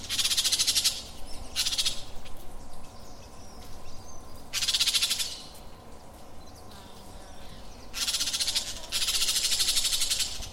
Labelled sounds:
Yellow-chevroned Parakeet (Brotogeris chiriri)
- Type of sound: call
- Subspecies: chiriri
- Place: Caxambu, Minas Gerais, Brazil
- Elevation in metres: 900
- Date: 2018-05-06 08:30